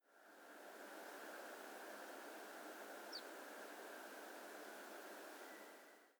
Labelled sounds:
Ortolan Bunting (Emberiza hortulana)
- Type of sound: call, flight call, nocturnal flight call, tew call
- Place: Tychy Hetmańska (near Tychy), Tychy, śląskie, Poland
- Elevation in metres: 260
- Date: 2020-09-10 23:08